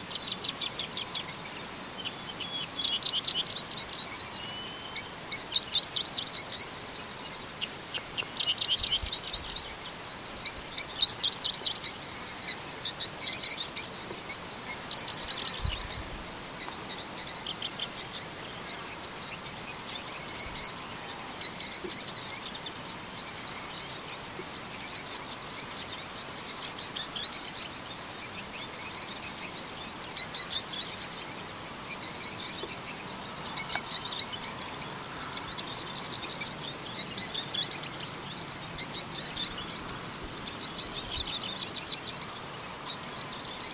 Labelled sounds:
Melodious Lark (Mirafra cheniana)
- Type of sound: song